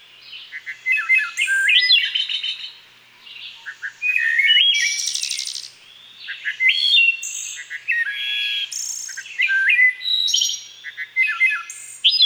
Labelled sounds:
Wood Thrush (Hylocichla mustelina)
- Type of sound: dawn song